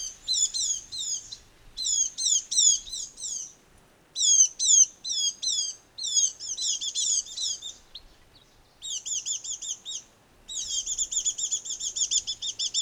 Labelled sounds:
Small Lifou White-eye (Zosterops minutus)
- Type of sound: call